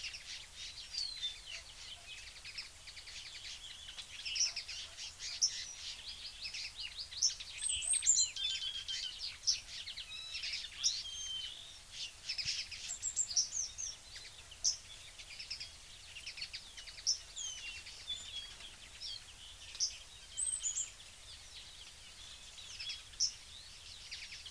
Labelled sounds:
Corn Bunting (Emberiza calandra)
- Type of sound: call